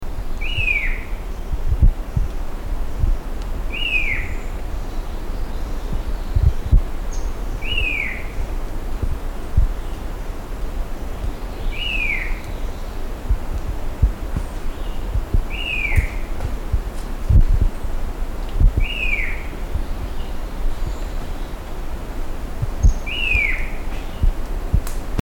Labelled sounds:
Ocellated Tapaculo (Acropternis orthonyx)
- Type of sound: song
- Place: Bellavista, Tandayapa, Ecuador
- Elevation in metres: 2301
- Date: 2005-05-06 16:00